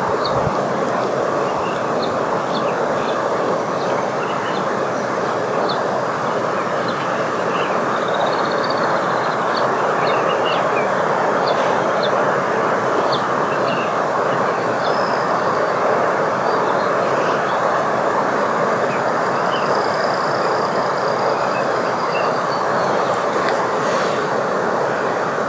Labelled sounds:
Alpine Swift (Tachymarptis melba)
- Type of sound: call